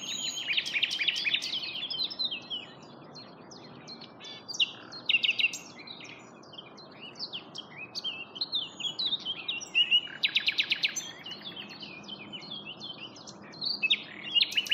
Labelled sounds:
Common Nightingale (Luscinia megarhynchos)
- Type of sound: song